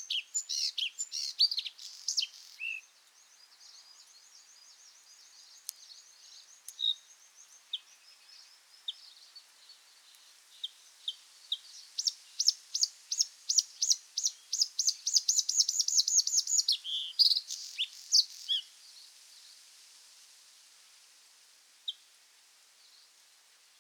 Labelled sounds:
Bluethroat (Luscinia svecica)
- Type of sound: song